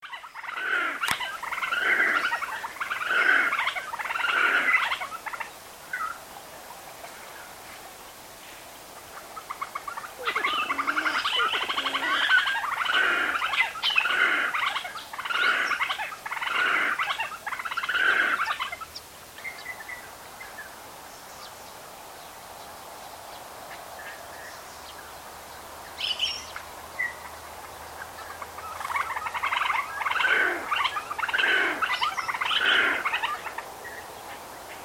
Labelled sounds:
Black Crake (Zapornia flavirostra)
- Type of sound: call
- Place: Graaff-Reinet, Western District, Eastern Cape, South Africa
- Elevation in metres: 700
- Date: 2019-04-17 09:00